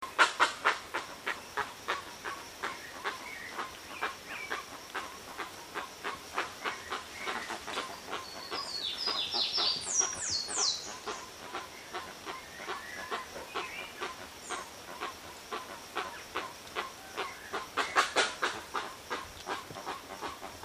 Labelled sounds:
Rusty-margined Guan (Penelope superciliaris)
- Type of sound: call
- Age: adult
- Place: Chapada dos Guimarães, Mato Grosso, Brazil
- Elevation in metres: 750
- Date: 2019-11-19 08:00
- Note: Eram 2 indivíduos, provavelmente 1 casal